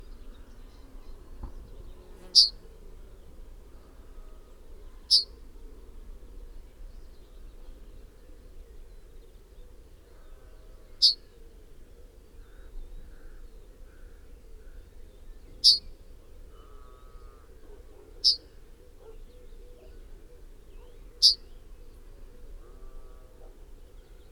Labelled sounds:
Yellowhammer (Emberiza citrinella)
- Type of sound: call
- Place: Ryedale District (near Helperthorpe), North Yorkshire, England, United Kingdom
- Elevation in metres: 80
- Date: 2013-05-05 06:12
- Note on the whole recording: Yellowhammer call ... not filtered ... parabolic